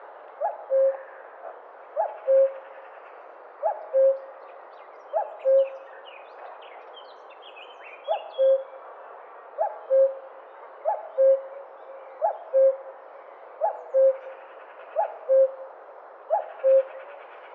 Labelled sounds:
Common Cuckoo (Cuculus canorus)
- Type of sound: song
- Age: adult
- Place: Fontaine-le-Comte, Vienne, Nouvelle-Aquitaine, France
- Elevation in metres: 140
- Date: 2020-04-03 11:46